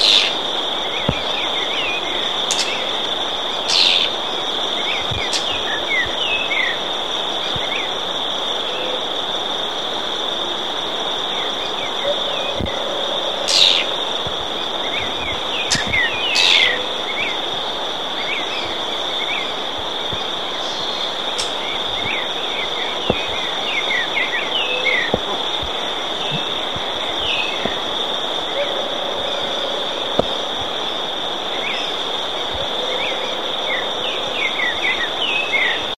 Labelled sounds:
Red-headed Barbet (Eubucco bourcierii)
- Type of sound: call, song
- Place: above Misa Cantora, Rio San Francisco drainage, Cajamarca, Peru
- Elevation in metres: 1250
- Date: 2006-12-05
- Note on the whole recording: 3 types of sounds: short calls, longer calls decreasing in pitch (score) and song (3 times, first after 1 minute)